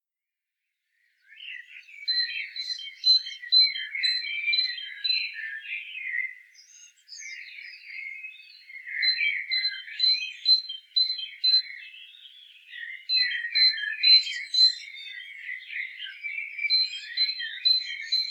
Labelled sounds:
Great Tit (Parus major)
- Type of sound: song
- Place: Essen-Werden, Ruhrgebiet, Nordrhein-Westfalen, Germany
- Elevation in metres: 90
- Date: 2014-05-11 04:37